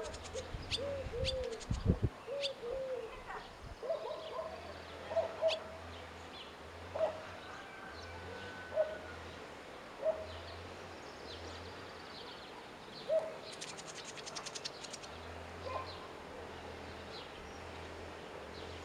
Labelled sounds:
Barn Swallow (Hirundo rustica)
- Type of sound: call